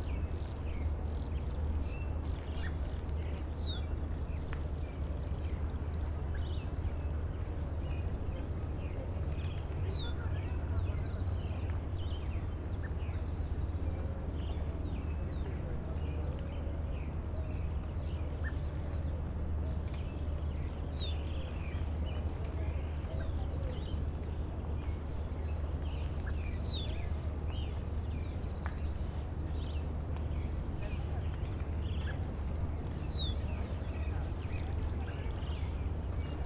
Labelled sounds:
Blue-black Grassquit (Volatinia jacarina)
- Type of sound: song